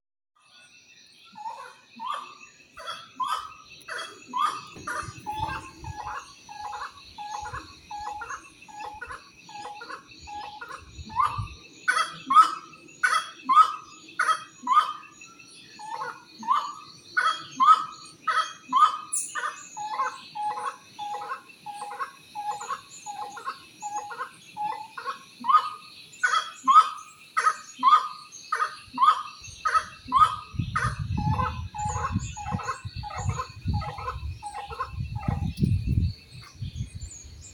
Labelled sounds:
Grey-cowled Wood Rail (Aramides cajaneus)
- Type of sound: song
- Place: El Valle de Antón, Coclé Province, Panama
- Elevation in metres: 600
- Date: 2022-05-23 05:52